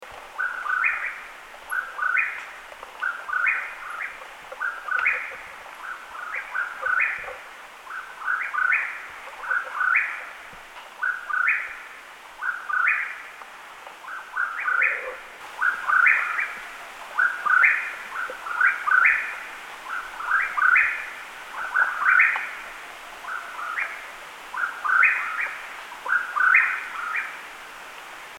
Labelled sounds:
Mexican Whip-poor-will (Antrostomus arizonae)
- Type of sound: song
- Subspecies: arizonae
- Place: Reserva de la Chara Pinta (Tufted Jay Preserve), Sinaloa, Mexico
- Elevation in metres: 2200
- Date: 2015-04-15 05:58